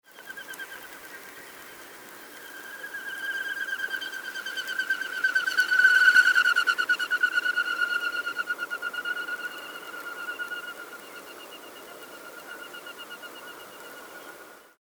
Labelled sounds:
Common Goldeneye (Bucephala clangula)
- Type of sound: sound of wings
- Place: Middle Vistula, Tarchomin, Warsaw, Poland
- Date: 2010-01-10 12:00
- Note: sound of wings, 2 male